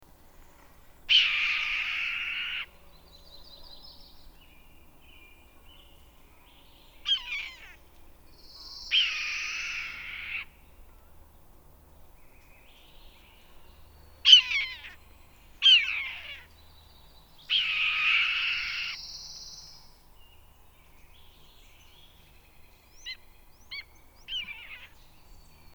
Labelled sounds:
Red-tailed Hawk (Buteo jamaicensis)
- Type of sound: call
- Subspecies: calurus
- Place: American Camp, San Juan Island National Historical Park, San Juan Co., Washington, United States
- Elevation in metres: 15
- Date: 2011-04-22 10:55
- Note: calls from a pair of displaying birds